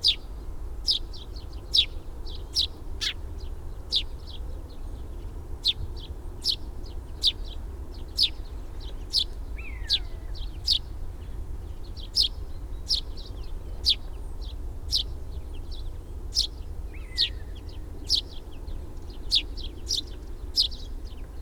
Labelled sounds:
Eurasian Tree Sparrow (Passer montanus)
- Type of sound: call